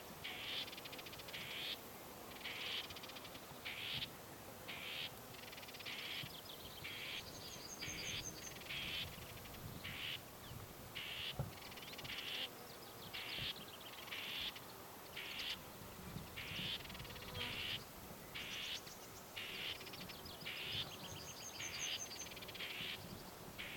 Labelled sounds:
Melodious Warbler (Hippolais polyglotta)
- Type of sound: call
- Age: adult
- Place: Ménil, Mayenne, Pays de la Loire, France
- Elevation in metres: 20
- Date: 2021-07-17 17:00